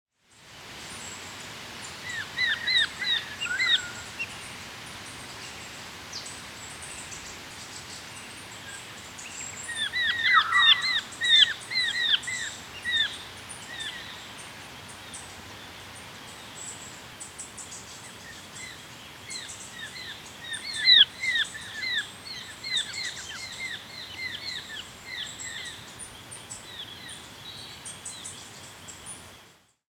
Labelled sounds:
White-naped Honeyeater (Melithreptus lunatus)
- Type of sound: call
- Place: Mummel Gulf National Park, New South Wales, Australia
- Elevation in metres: 1200
- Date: 2019-07-26 08:00